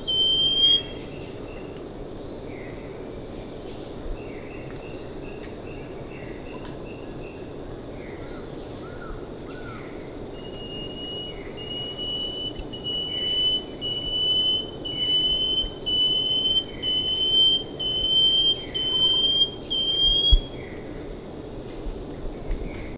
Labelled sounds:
Banded Antbird (Dichrozona cincta)
- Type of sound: song